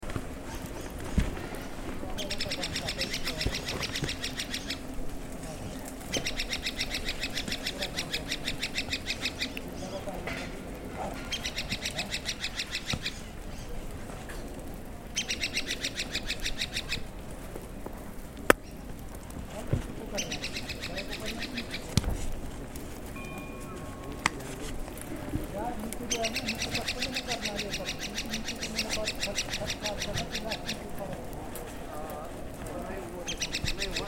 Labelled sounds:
Brown-fronted Woodpecker (Dendrocoptes auriceps)
- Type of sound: call
- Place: Sarahan, Shimla, Himachal Pradesh, India
- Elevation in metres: 2200
- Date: 2013-01-20 16:00